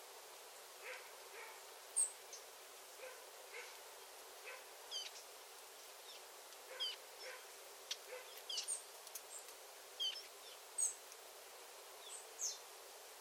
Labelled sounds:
Eurasian Blackcap (Sylvia atricapilla)
- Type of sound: call